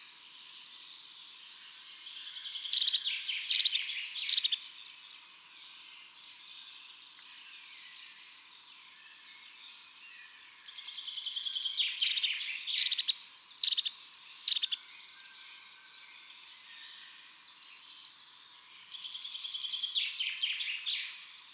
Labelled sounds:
European Crested Tit (Lophophanes cristatus)
- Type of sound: song